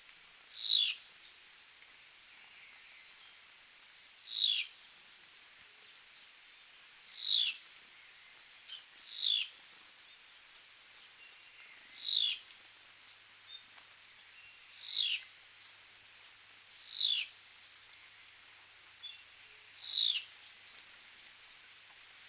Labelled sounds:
Long-tailed Bush Warbler (Locustella caudata)
- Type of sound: call